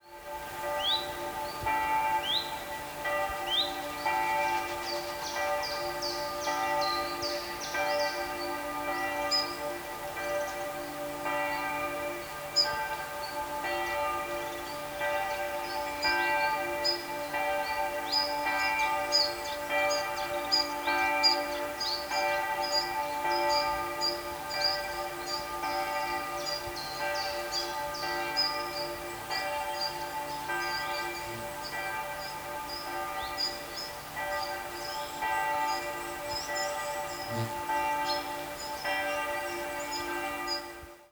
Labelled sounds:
Common Chiffchaff (Phylloscopus collybita)
- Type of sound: begging call
- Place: Galscherlend, Schlins, Walgau, Vorarlberg, Austria
- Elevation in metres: 600
- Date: 2021-07-11 09:00
- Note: at least 3 birds flying close together (moving from one perch to the other), probably 2 juveniles following an adult